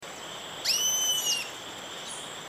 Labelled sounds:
Rusty-margined Flycatcher (Myiozetetes cayanensis)
- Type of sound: call
- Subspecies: cayanensis
- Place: Angoulème, Mana, French Guiana
- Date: 2010-02-02 15:30